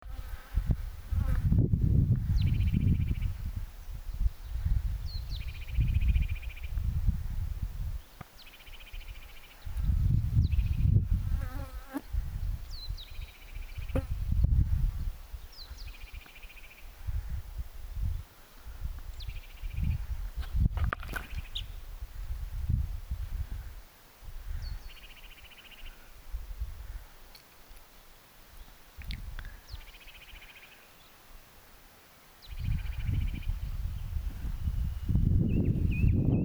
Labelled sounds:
Ashy Tit (Melaniparus cinerascens)
- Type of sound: call
- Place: Western side, Prynnsberg, Northern Cape, South Africa
- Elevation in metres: 1000
- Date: 2019-02-18 08:30